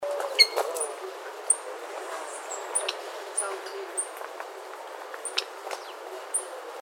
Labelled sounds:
Yellow-shouldered Blackbird (Agelaius xanthomus)
- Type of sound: call
- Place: La Parguera, Puerto Rico
- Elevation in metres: 2
- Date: 2009-04-02 11:30
- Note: Calls from a single bird at feeder in town